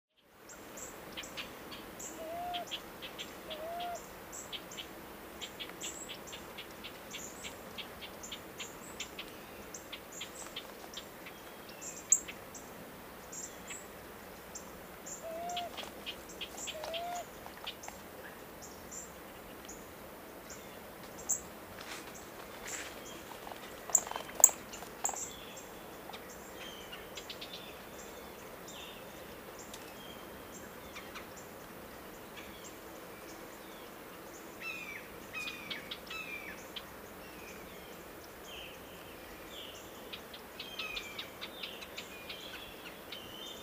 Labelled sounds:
Common Ground Dove (Columbina passerina)
- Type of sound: call, song
- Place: Pine Island Conservation Area, Merritt Island, Florida, United States
- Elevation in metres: 0
- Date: 2016-11-10 09:55
- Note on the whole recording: three brief songs and then three faint single noted calls, perched in open near me